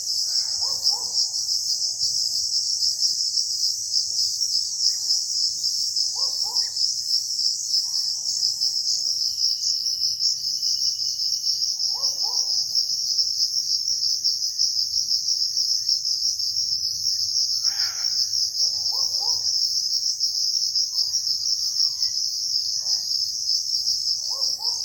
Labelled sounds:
Barking Owl (Ninox connivens)
- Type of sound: call
- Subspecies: peninsularis
- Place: Muirhead, City of Darwin, Northern Territory, Australia
- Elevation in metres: 20
- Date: 2021-12-21 19:22